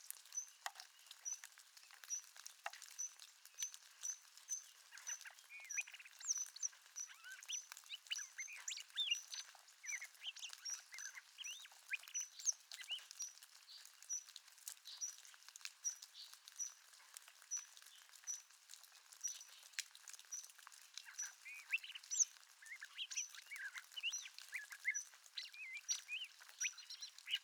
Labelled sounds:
Curve-billed Thrasher (Toxostoma curvirostre)
- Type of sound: song